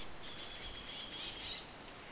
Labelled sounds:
Downy Woodpecker (Dryobates pubescens)
- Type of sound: call
- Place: Marshall Township (near Wexford), Allegheny County, Pennsylvania, United States
- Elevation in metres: 360
- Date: 2011-08-07 08:00
- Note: Not modified. State Game Land No 203 in Wexford, but no exact coordinates. Deciduous forest